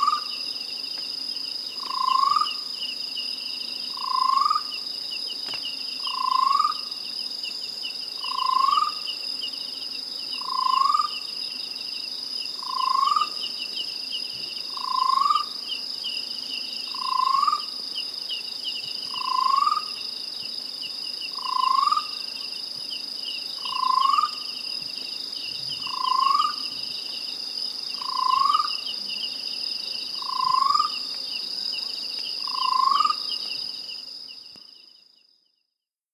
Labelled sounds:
Lühder's Bushshrike (Laniarius luehderi)
- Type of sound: song